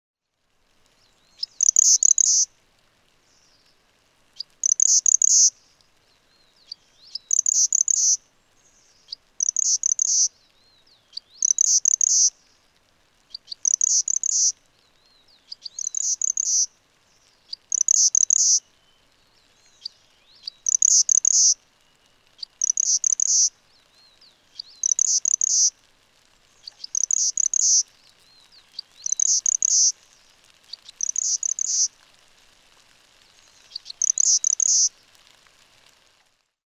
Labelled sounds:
West Himalayan Bush Warbler (Locustella kashmirensis)
- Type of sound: song
- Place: Tungnath, Chamoli, Uttarakhand, India
- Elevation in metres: 3400
- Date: 2019-07-10 15:00
- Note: Songs in response to playback from a presumed male, perched on top of a clump of ferns surrounded by tall grass